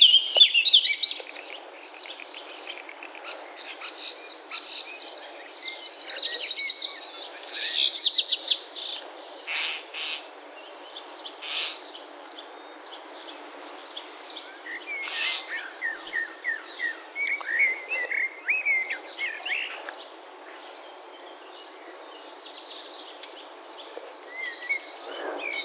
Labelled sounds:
Black Redstart (Phoenicurus ochruros)
- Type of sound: song